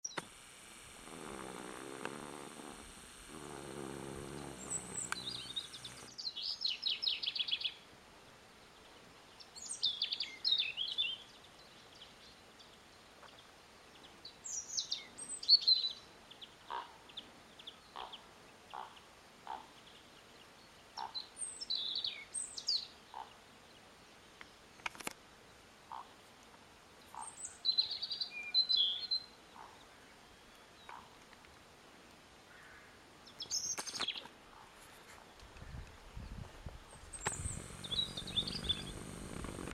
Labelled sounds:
European Robin (Erithacus rubecula)
- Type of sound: song
- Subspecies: rubecula
- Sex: male
- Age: adult
- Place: Toky, Pidvolochys'kyi district, Ternopil's'ka oblast, Ukraine
- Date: 2021-05-02 18:35